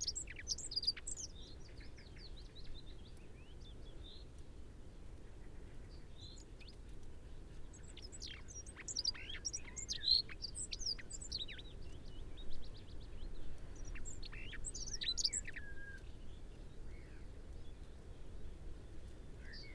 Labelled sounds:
Dunnock (Prunella modularis)